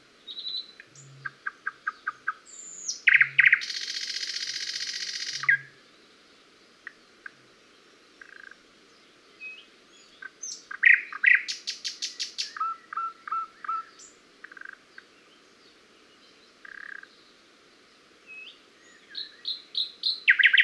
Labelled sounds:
Thrush Nightingale (Luscinia luscinia)
- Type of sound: song